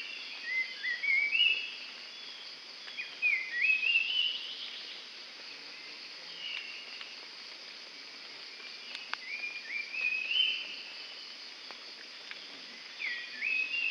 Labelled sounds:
Sulawesi Babbler (Pellorneum celebense)
- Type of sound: song